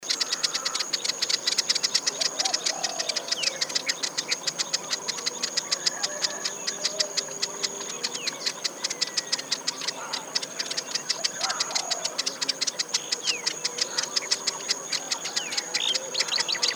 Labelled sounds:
Lanceolated Warbler (Locustella lanceolata)
- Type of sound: call
- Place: Phnom Krom Marsh, nr Siem Reap, Cambodia
- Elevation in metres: 10
- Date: 2013-03-13 07:40
- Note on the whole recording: Calling from tall grass in dried out marsh